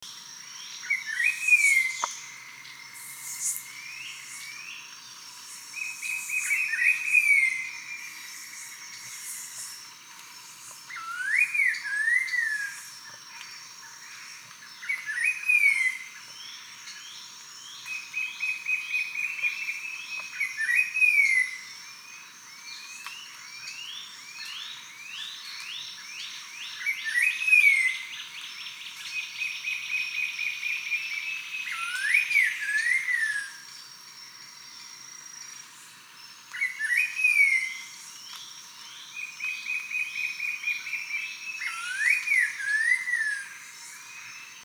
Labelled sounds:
Slate-colored Grosbeak (Saltator grossus)
- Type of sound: song
- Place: Cidelândia, Maranhão, Brazil
- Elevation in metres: 170
- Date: 2019-02-20 05:30
- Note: FCF 2636